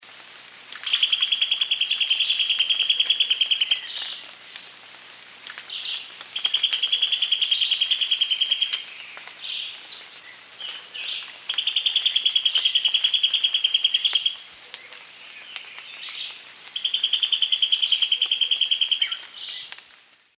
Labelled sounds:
Trilling Gnatwren (Ramphocaenus melanurus)
- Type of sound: song
- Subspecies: melanurus
- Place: Brazil Ubatuba, SP. Folha Seca, Brazil
- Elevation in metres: 30
- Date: 1995-09-08 07:30